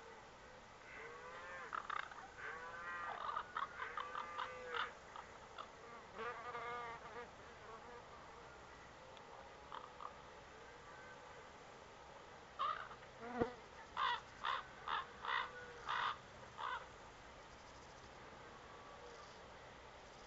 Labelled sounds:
Northern Raven (Corvus corax)
- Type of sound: song